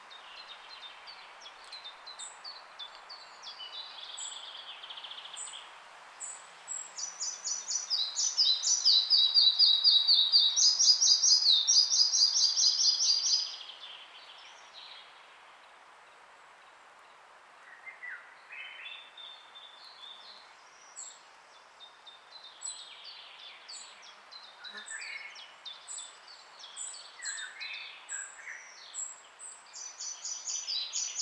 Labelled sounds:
Red-breasted Flycatcher (Ficedula parva)